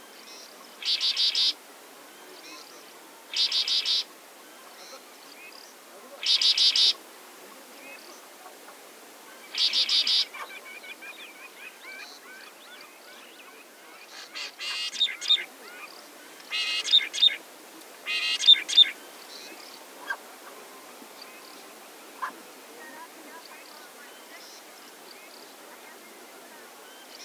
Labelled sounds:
Somali Fiscal (Lanius somalicus)
- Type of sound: song